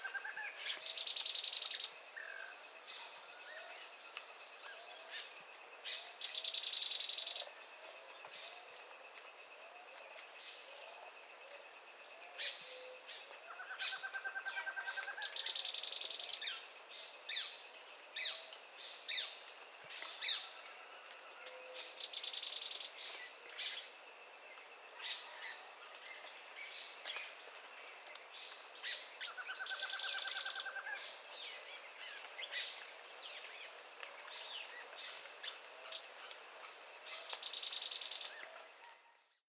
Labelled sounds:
Plain Xenops (Xenops minutus)
- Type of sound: song
- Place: Mana Dulce, Cundinamarca, Colombia
- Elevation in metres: 380
- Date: 2020-06-14 10:00